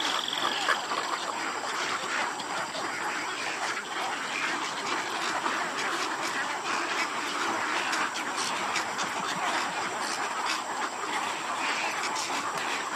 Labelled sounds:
Western Cattle Egret (Bubulcus ibis)
- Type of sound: call